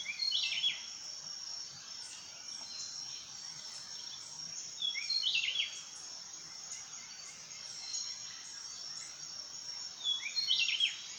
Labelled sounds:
Rufous-breasted Wren (Pheugopedius rutilus)
- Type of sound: song